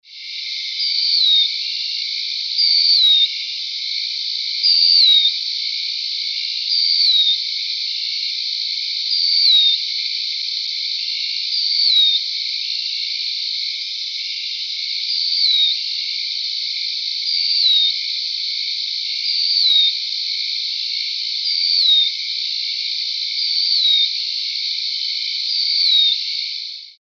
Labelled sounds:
Band-winged Nightjar (Systellura longirostris)
- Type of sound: song
- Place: Acambuco, Tartagal, Salta, Argentina
- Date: 2005-07-10